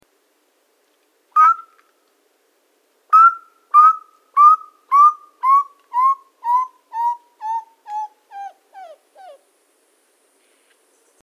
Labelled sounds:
Moustached Turca (Pteroptochos megapodius)
- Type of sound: song
- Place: PN La Campana, Chile
- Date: 2010-02-12 10:30